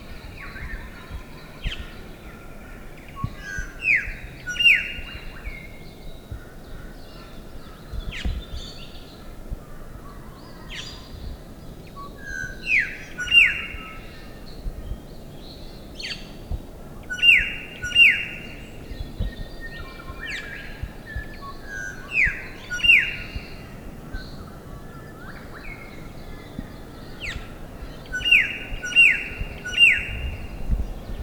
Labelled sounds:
Australasian Figbird (Sphecotheres vieilloti)
- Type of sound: song